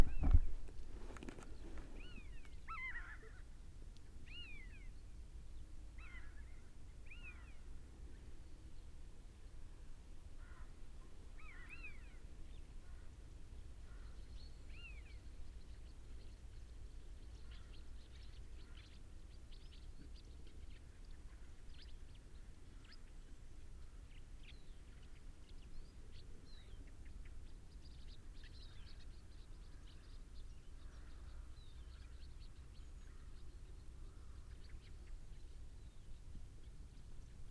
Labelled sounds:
Common Buzzard (Buteo buteo)
- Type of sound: call, flight call
- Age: adult
- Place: Ryedale District, (near West Lutton), North Yorkshire, England, United Kingdom
- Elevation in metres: 110
- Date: 2019-12-01 08:14
- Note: Buzzard call ... song ... parabolic ... not filtered ... background noise ... two birds ... clangs at the beginning